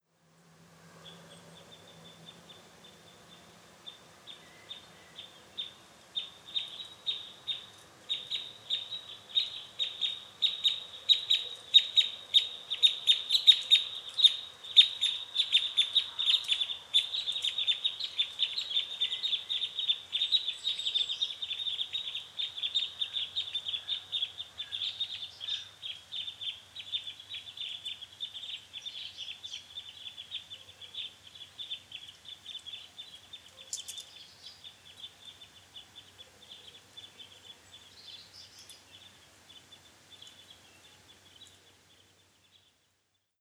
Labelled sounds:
Parrot Crossbill (Loxia pytyopsittacus)
- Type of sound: flight call
- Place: Sönnerstgrundet, Umeå, Västerbottens län, Sweden
- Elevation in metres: 0
- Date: 2022-09-04 18:00